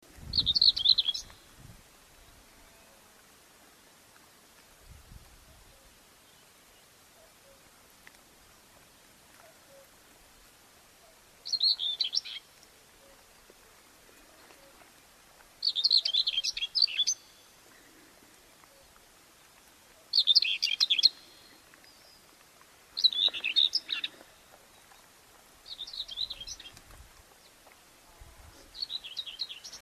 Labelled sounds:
Common Whitethroat (Curruca communis)
- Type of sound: song
- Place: Planalto da Mourela, Montalegre, Vila Real, Portugal
- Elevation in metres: 1300
- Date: 2019-06-15 12:13